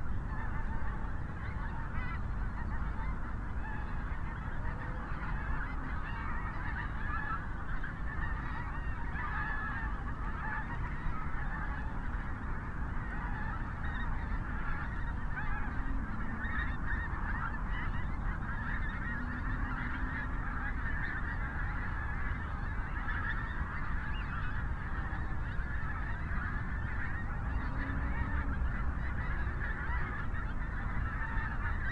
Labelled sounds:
Pink-footed Goose (Anser brachyrhynchus)